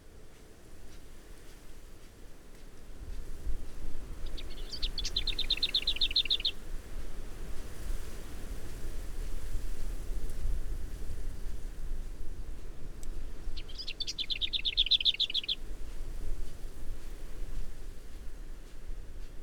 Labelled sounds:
Lesser Whitethroat (Curruca curruca)
- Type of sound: song